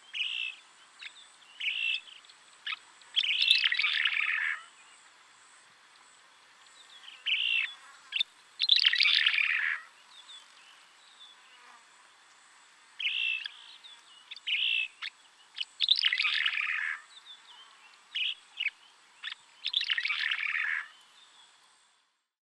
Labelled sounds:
Red-breasted Swallow (Cecropis semirufa)
- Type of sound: song